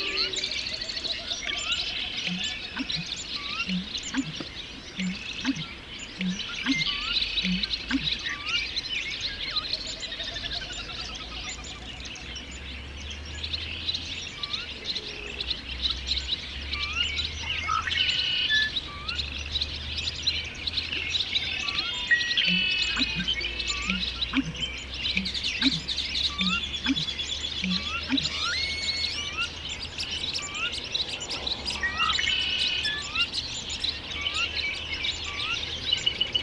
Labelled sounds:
Sora (Porzana carolina)
- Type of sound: call